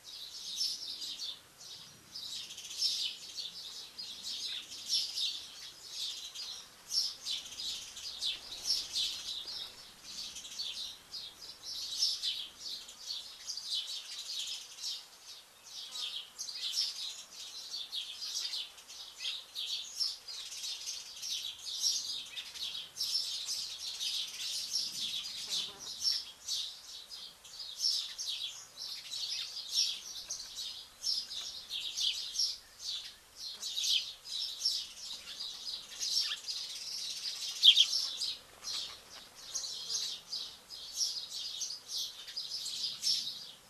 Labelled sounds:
House Sparrow (Passer domesticus)